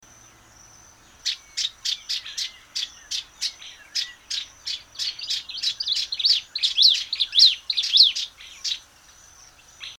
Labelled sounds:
Long-billed Crombec (Sylvietta rufescens)
- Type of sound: call, song
- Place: Rivendell Farm, Copperbelt Province, Zambia
- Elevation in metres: 1300
- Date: 2023-11-21